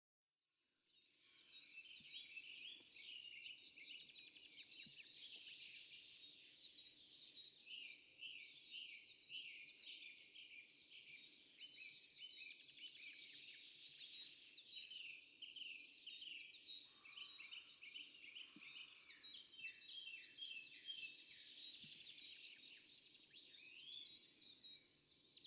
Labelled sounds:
Eurasian Treecreeper (Certhia familiaris)
- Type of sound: call, song
- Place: Le Dévoluy, Hautes-Alpes, Provence-Alpes-Côte d'Azur, France
- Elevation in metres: 1000
- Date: 2011-05-17